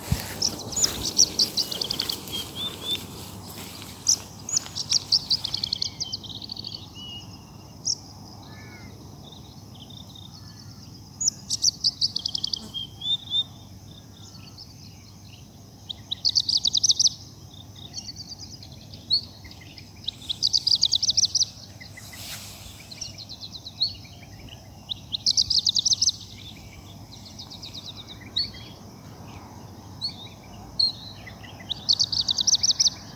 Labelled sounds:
Horsfield's Bush Lark (Mirafra javanica)
- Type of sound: song
- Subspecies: soderbergi
- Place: Berrimah, City of Darwin, Northern Territory, Australia
- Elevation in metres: 40
- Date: 2023-04-02 07:31